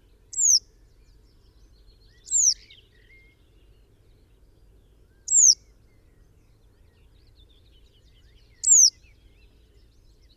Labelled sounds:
Western Yellow Wagtail (Motacilla flava)